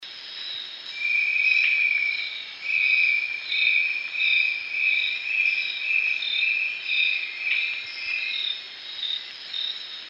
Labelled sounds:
Little Tinamou (Crypturellus soui)
- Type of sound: song
- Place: CEPLAC Una, Una, Bahia, Brazil
- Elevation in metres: 80
- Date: 2008-06-20 17:10
- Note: DCB 620-15